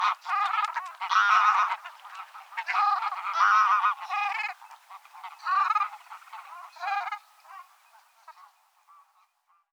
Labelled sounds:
Ruddy Shelduck (Tadorna ferruginea)
- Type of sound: flight call
- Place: Chablais de Cudrefin, VD, Switzerland
- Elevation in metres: 420
- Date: 2022-10-18 17:30